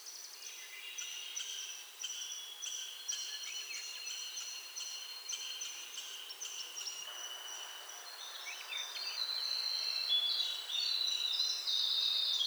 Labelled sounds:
Winter Wren (Troglodytes hiemalis)
- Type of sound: song